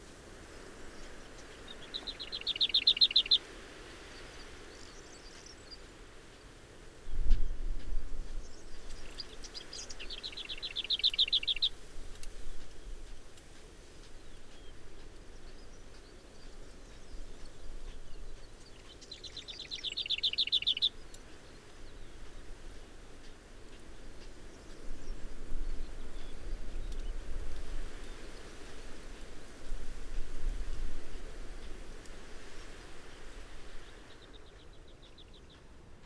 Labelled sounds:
Lesser Whitethroat (Curruca curruca)
- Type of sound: song
- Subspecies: curruca
- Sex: male
- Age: adult
- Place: Ryedale District, (near West Lutton), North Yorkshire, England, United Kingdom
- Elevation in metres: 90
- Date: 2020-05-24 07:33